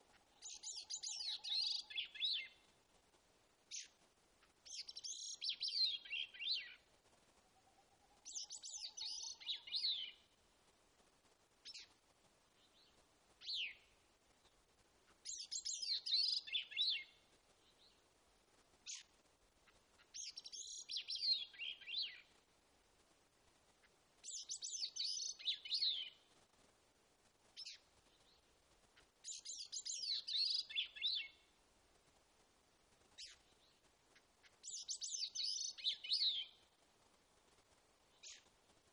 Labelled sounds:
Grey-cheeked Thrush (Catharus minimus)
- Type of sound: song